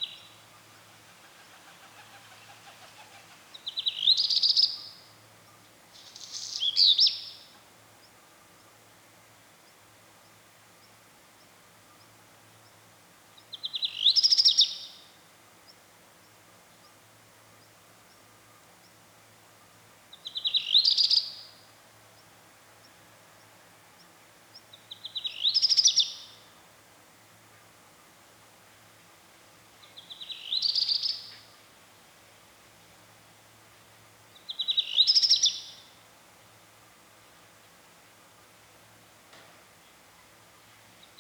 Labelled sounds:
Black Redstart (Phoenicurus ochruros)
- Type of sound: song